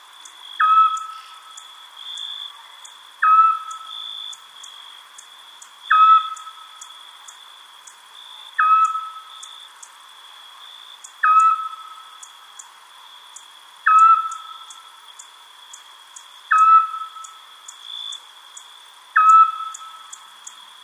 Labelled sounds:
Eurasian Scops Owl (Otus scops)
- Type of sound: song